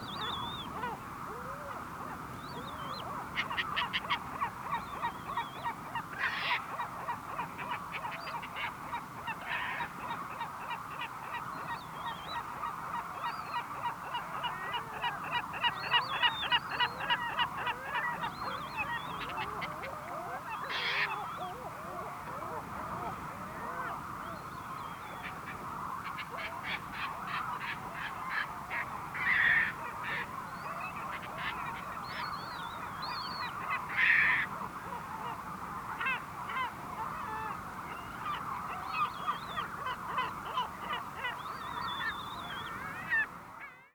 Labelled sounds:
Caspian Tern (Hydroprogne caspia)